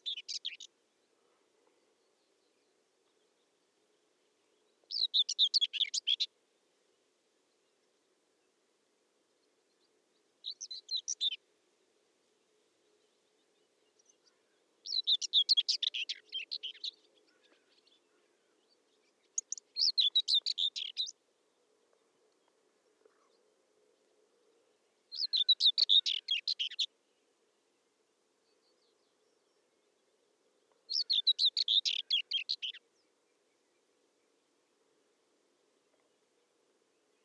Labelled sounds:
Common Whitethroat (Curruca communis)